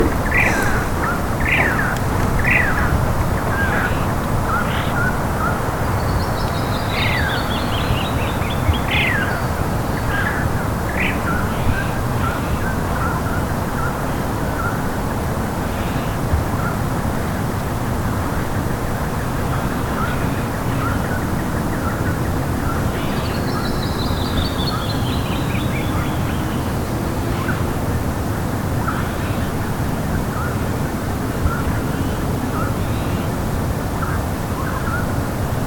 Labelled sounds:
Mountain Quail (Oreortyx pictus)
- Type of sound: call
- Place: Upper Little Santa Anita Canyon, Los Angeles County, California, United States
- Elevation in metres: 1500
- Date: 2018-03-23 19:14
- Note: Recorded near the top of a broad canyon in an area dominated by chaparral. Mixed canyon live oak/bigcone Douglas-fir woodlands are nearby. Equipment: Sony PCM-M10 and a Sennheiser ME67. Edits: trimmed and normalized to -3 dB. Machinery noise from antennas on Mt. Harvard is also audible